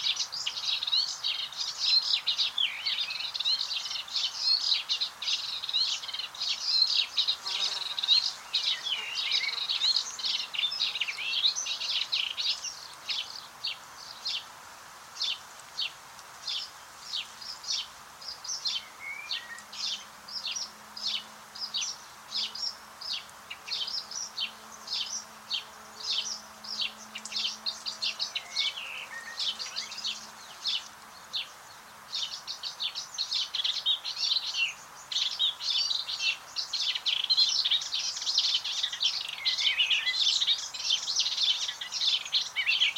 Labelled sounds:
Melodious Warbler (Hippolais polyglotta)
- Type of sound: song